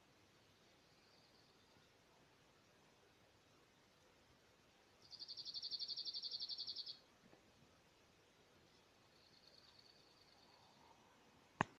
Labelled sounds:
Cirl Bunting (Emberiza cirlus)
- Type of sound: song